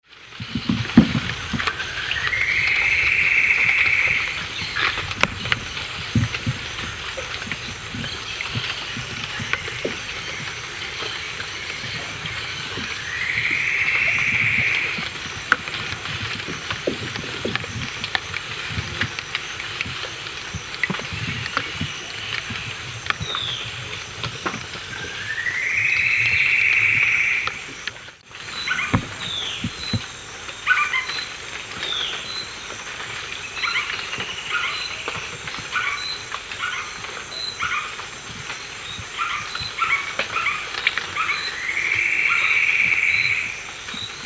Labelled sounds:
Plumbeous Antbird (Myrmelastes hyperythrus)
- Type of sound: call, song
- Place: Sucumbíos: 'Sacha Lodge', n bank Río Napo, Ecuador
- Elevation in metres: 230
- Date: 1995-01-11 08:40